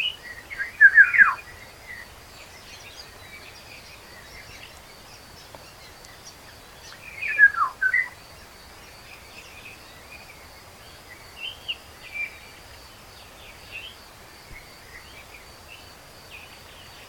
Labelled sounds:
Eurasian Golden Oriole (Oriolus oriolus)
- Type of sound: song